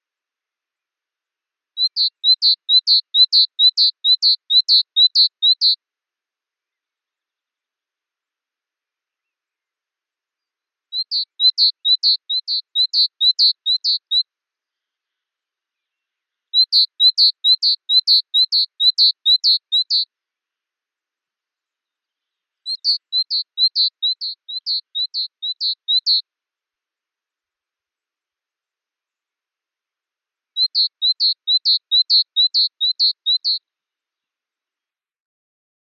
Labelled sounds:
Great Tit (Parus major)
- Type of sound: song